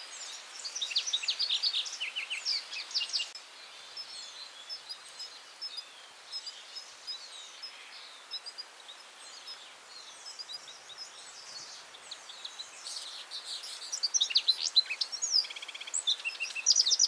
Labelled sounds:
Lawrence's Goldfinch (Spinus lawrencei)